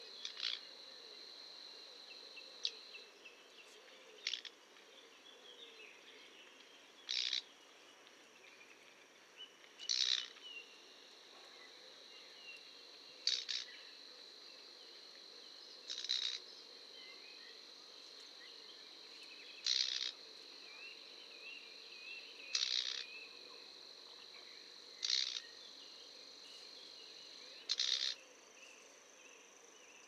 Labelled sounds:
Marsh Warbler (Acrocephalus palustris)
- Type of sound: alarm call, call, flight call, rattles
- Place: Gif-sur-Yvette, Essonne, Île-de-France, France
- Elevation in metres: 70
- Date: 2020-06-23 21:00